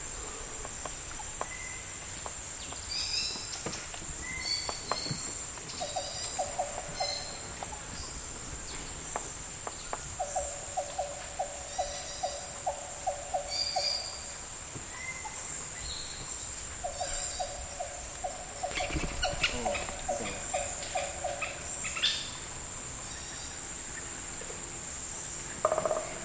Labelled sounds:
Orange-backed Woodpecker (Reinwardtipicus validus)
- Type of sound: call, drumming
- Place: Menanggol tributary, Lower Kinabatangan River, Sabah, Borneo, Malaysia
- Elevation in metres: 10
- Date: 2013-08-21 08:00
- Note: A pair seen well along the river foraging and a dead snag